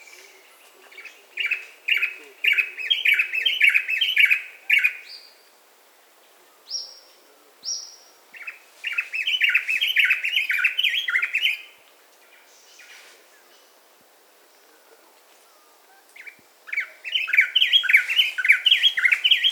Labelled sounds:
Grey Wren (Cantorchilus griseus)
- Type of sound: song
- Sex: female, male
- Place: Atalaia do Norte, State of Amazonas, Brazil
- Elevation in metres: 80
- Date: 2020-09-20 11:30
- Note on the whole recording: Same couple as XC591444